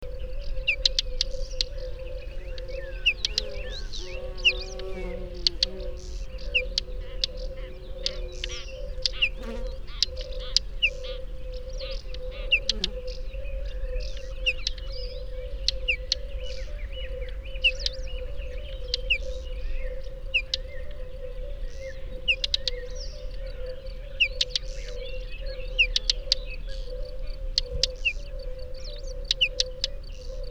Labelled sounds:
Whinchat (Saxicola rubetra)
- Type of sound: alarm call
- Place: Gmina Narewka (near Michnówka), Hajnówka County, Podlaskie Voivodeship, Poland
- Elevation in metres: 150
- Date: 2007-06-06 15:30